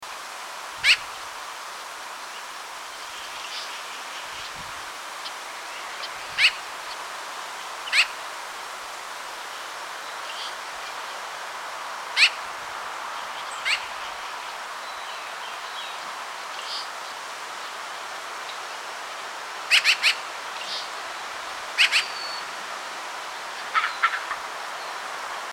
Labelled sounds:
Yellow-billed Magpie (Pica nuttalli)
- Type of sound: call
- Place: San Luis Reservoir SRA--Basalt Campground, Merced County, California, United States
- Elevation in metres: 190
- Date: 2015-05-18 17:12
- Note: single note